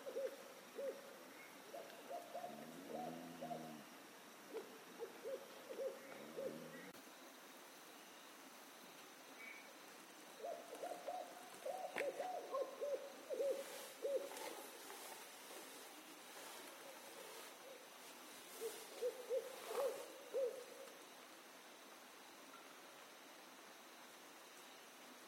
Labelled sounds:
Fulvous Owl (Strix fulvescens)